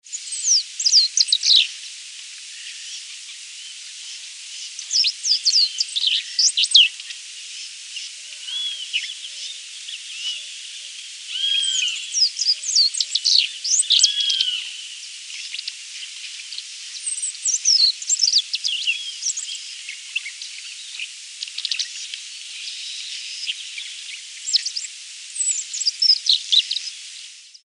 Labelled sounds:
Shiny Cowbird (Molothrus bonariensis)
- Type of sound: song
- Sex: male
- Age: adult
- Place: Estancia La Candelaria, Lobos, Buenos Aires, Argentina
- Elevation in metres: 30
- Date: 1978-07-29 15:00
- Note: Songs of male Shiny Cowbirds wintering at La Candelaria